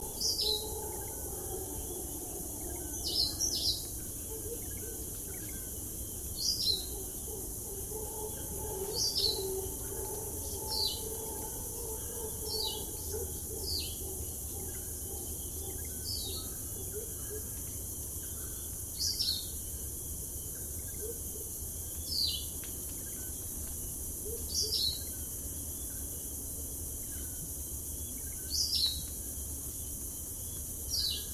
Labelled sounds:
Lesser Greenlet (Pachysylvia decurtata)
- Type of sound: song
- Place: Ixhuatlan del Sureste, Veracruz, Mexico
- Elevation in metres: 30
- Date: 2016-06-02 09:00